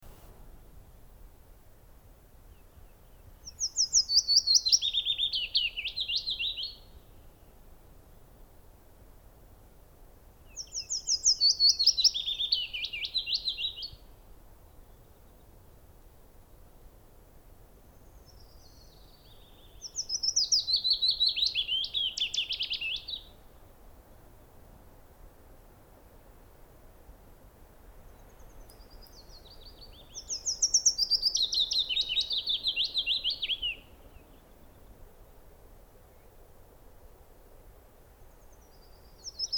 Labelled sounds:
Willow Warbler (Phylloscopus trochilus)
- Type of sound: song
- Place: Åre Municipality, Jämtlands län, Sweden
- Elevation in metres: 550
- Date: 2021-05-25 10:30